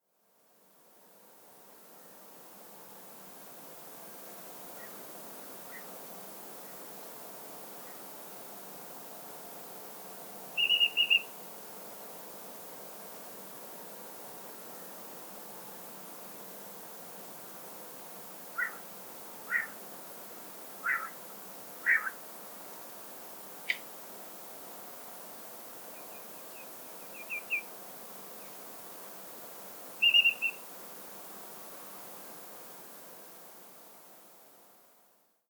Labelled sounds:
Eurasian Whimbrel (Numenius phaeopus)
- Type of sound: flight call, nocturnal flight call
- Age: adult
- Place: Ida Gerhard, Netherlands
- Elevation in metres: 10
- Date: 2021-07-11 02:16
- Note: At first I thought of Terek, straigh away. Then I tried to find the exact of a very similar recording of this sound made by a Greenshank (Groenpootruiter). But I couldn't find one here on XC. Then I tried to find such a call of a Terek here on Xeno and could find a few very similar. However we're not overly experienced here in The Netherlands with migrating calls of Tereks.. After asking magnus Robb for his insight he came with the most likely answer: Whimbrel